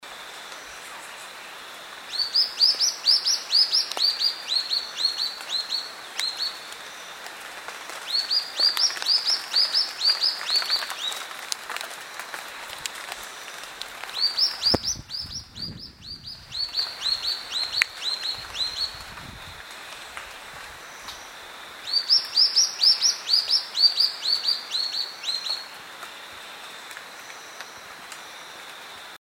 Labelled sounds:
Spot-backed Antbird (Hylophylax naevius)
- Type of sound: song
- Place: Mirador de Lumbaqui, Sucumbios, Ecuador
- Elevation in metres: 650
- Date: 2016-05-19 08:00
- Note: Near the top of the first hill above town. Roadside in good forest